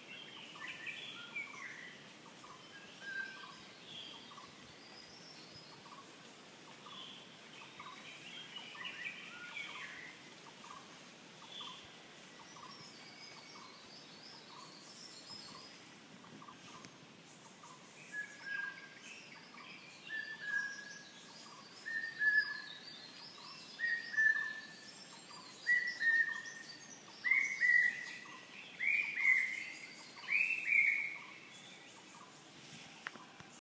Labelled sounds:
Dark Hawk-Cuckoo (Hierococcyx bocki)